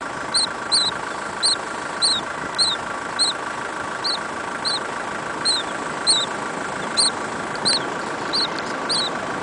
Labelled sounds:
Peruvian Tern (Sternula lorata)
- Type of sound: call
- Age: juvenile
- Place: Mejillones, Antofagasta, Región de Antofagasta, Chile
- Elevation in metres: 20
- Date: 2014-08-19 00:00
- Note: The youth is waiting for his parents on the edge of the slope. Then parents arrive with food. The habitat is coastal desert. The video camera produces a background noise